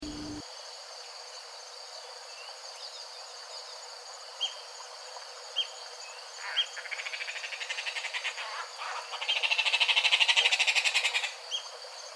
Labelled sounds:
Broad-billed Roller (Eurystomus glaucurus)
- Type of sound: call
- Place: Chiredzi, Masvingo Province, Zimbabwe
- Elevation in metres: 190
- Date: 2019-12-08 04:00
- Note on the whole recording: A hyrax calls loudly halfway through the recording